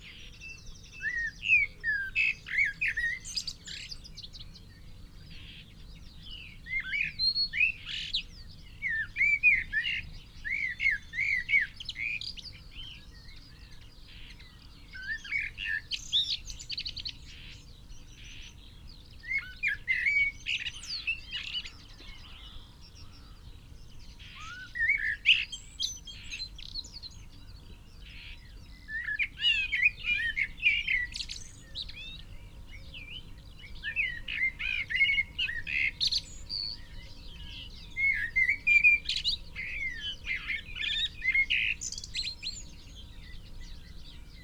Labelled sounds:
Common Blackbird (Turdus merula)